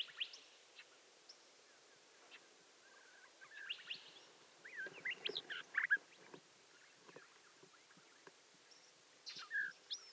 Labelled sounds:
Curve-billed Thrasher (Toxostoma curvirostre)